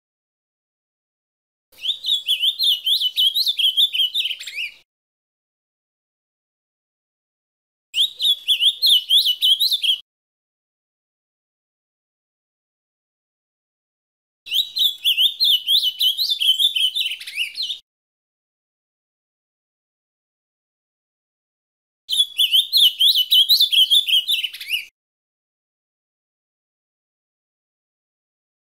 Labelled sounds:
Ultramarine Grosbeak (Cyanoloxia brissonii)
- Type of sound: Mineiro
- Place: Amazônia, Brazil
- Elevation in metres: 200
- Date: 2023-03-05 09:30
- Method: in the hand